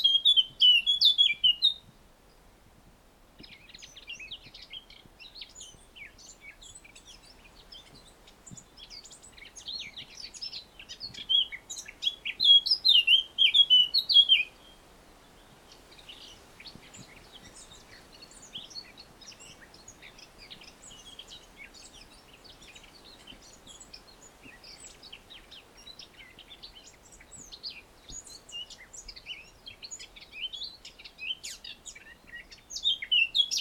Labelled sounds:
Eurasian Blackcap (Sylvia atricapilla)
- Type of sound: song